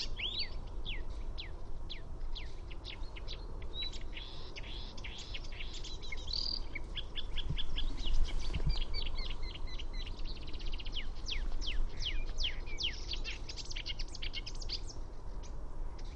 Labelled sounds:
Marsh Warbler (Acrocephalus palustris)
- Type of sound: song